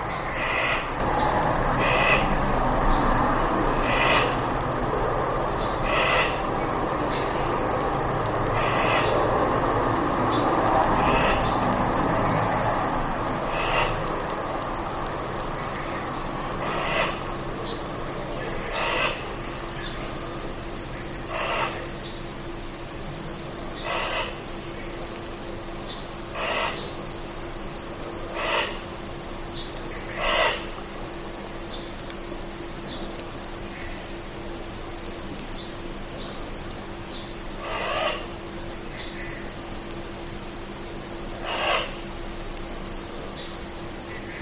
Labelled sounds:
Masked Shining Parrot (Prosopeia personata)
- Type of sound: call